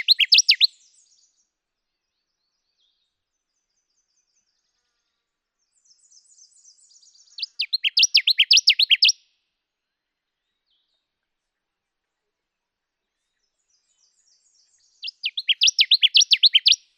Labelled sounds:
Connecticut Warbler (Oporornis agilis)
- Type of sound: song